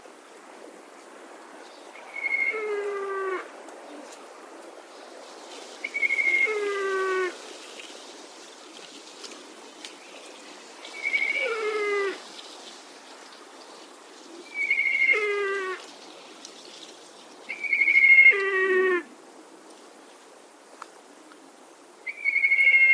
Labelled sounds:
Dusky Grouse (Dendragapus obscurus)
- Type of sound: call
- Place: Salmo Divide Trail, Colville National Forest, Pend Oreille Co., Washington, United States
- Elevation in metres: 1800
- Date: 2018-09-21 09:00
- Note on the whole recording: Bird crossing the trail, at that point an overgrown road, slowly one foot at a time, heading from the upper slope to lower slope. Habitat was dense brush located under Engelman Spruce. There were more birds, unseen, in the lower slope where this bird was headed